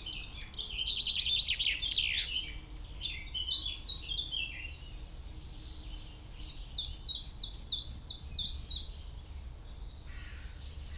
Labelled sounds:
Common Chiffchaff (Phylloscopus collybita)
- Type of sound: song